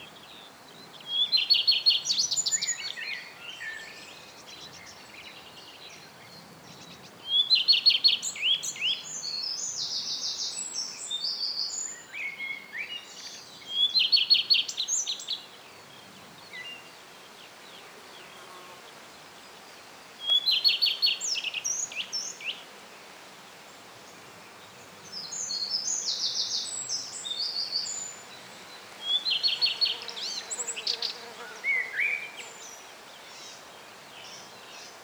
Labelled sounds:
Common Redstart (Phoenicurus phoenicurus)
- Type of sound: song